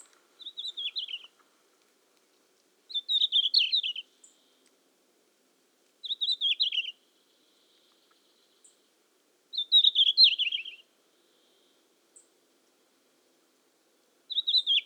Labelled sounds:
Red-flanked Bluetail (Tarsiger cyanurus)
- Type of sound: song